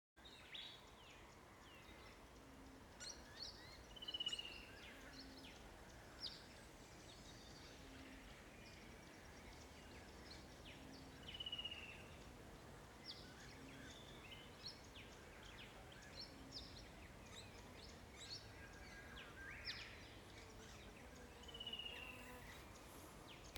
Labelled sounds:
Fan-tailed Cuckoo (Cacomantis flabelliformis)
- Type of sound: song
- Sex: male
- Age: adult
- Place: Newstead, Mount Alexander Shire, Victoria, Australia
- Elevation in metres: 280
- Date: 2023-11-11 06:30